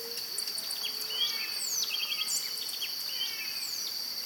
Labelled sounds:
Grey-headed Tanager (Eucometis penicillata)
- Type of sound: song
- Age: adult
- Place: Taquaral de Goiás, Taquaral de Goiás, Goiás, Brazil
- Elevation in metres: 750
- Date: 2023-02-13 6:02
- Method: in the hand